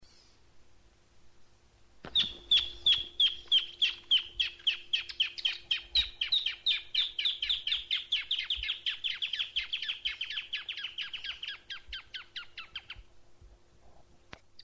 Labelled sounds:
Chestnut-backed Thornbird (Phacellodomus dorsalis)
- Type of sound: call, song
- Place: rd to Chuquibamba, Maranon Valley, Peru
- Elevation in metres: 1800
- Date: 2006-06-20 08:00